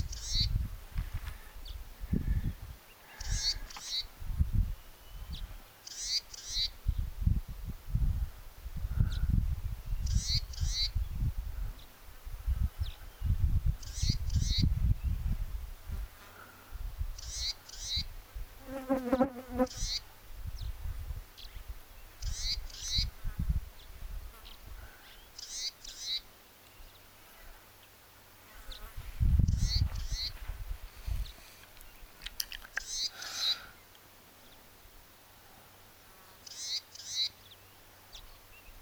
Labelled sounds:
Wailing Cisticola (Cisticola lais)
- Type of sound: call
- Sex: male
- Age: adult
- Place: Hilly slopes, Tienfontein, Zastron, South Africa
- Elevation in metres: 1700
- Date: 2020-02-25 07:00